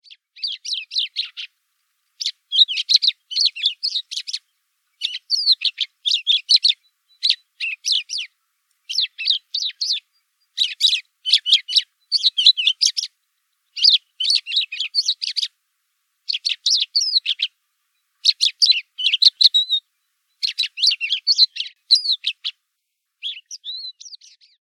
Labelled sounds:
Melodious Lark (Mirafra cheniana)
- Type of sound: song
- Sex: male
- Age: adult
- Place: Emthanjeni Local Municipality, Bo-Karoo, Northern Cape, South Africa
- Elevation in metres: 1300
- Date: 2020-10-17 07:30
- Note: Melodious Lark circling above the Karoo